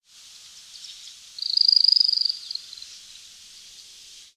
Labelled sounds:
Streak-throated Canastero (Asthenes humilis)
- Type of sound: song
- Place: Juliaca area, Puno, Peru
- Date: 2009-08-04 06:00
- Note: ID certainty 50%. (Archiv. tape 548 side A track 27 seq. B)